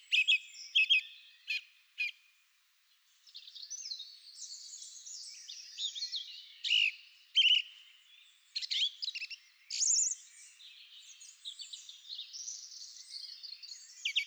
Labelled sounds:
Song Thrush (Turdus philomelos)
- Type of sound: dawn song